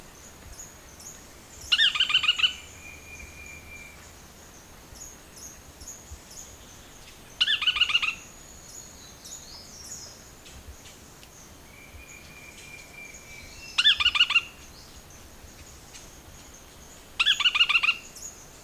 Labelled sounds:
White-eyed Foliage-gleaner (Automolus leucophthalmus)
- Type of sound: song
- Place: Santo André, Santo André, State of São Paulo, Brazil
- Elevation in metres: 900
- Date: 2022-09-23 08:30